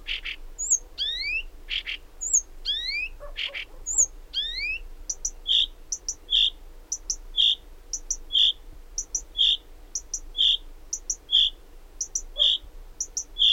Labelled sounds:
Blyth's Reed Warbler (Acrocephalus dumetorum)
- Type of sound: song